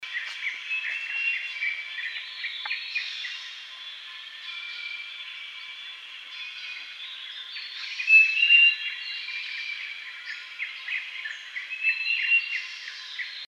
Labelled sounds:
Scaly-breasted Illadopsis (Illadopsis albipectus)
- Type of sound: song
- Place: Zimmerman Plot, Kakamega Forest, Kenya
- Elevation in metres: 1600
- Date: 2018-11-23 06:38